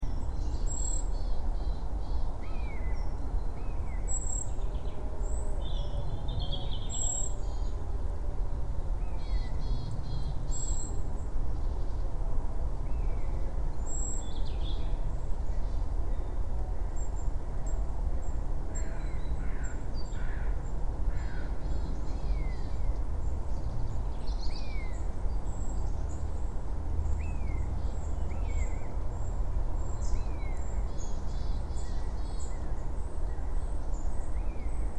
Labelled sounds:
Willow Tit (Poecile montanus)
- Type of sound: alarm call
- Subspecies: kleinschmidti
- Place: Bagmere Nature Reserve, Cheshire, United Kingdom
- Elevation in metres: 70
- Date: 2018-03-16 14:30